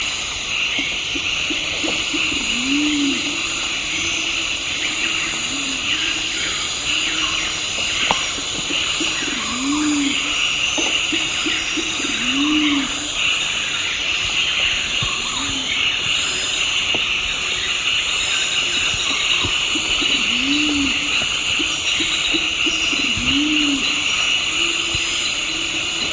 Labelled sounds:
Zoe's Imperial Pigeon (Ducula zoeae)
- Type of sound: song
- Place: Waropen Atas, Papua, Indonesia
- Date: 2007-05-10 17:50